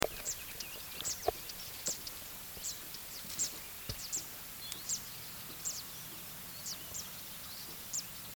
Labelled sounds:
Zitting Cisticola (Cisticola juncidis)
- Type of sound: song
- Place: Oued Massa, Atlantic coast, Morocco
- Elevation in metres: 20
- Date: 2009-02-18 11:30